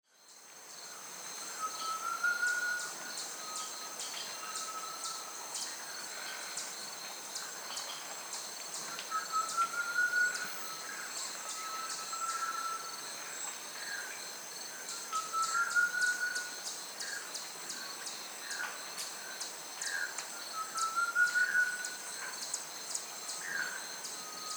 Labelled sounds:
Thicket Antpitta (Hylopezus dives)
- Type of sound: song
- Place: Parque Nacional Natural Utría, Choco, Colombia
- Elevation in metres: 20
- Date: 2017-01-27 17:31
- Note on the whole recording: Habitat: mangrove, primary forest